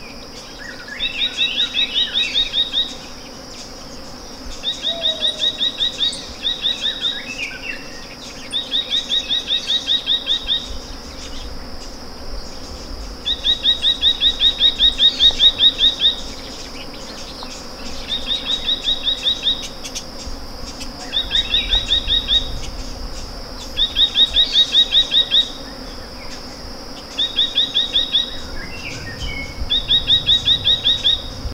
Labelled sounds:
Black-collared Apalis (Oreolais pulcher)
- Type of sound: song